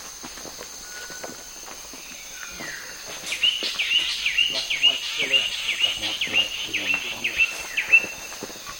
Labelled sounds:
Brown Tit-Babbler (Macronus striaticeps)
- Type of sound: call
- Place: PICOP, Bislig, Mindanao, Philippines
- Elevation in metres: 160
- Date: 2015-01-25 10:30